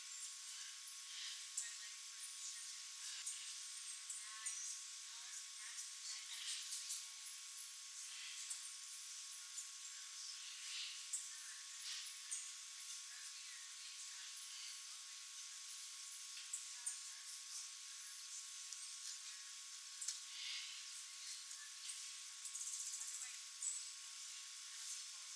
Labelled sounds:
Hooded Tanager (Nemosia pileata)